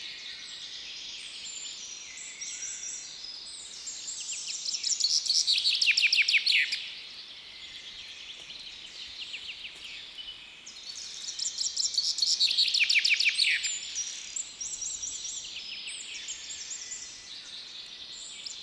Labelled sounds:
Common Chaffinch (Fringilla coelebs)
- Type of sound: song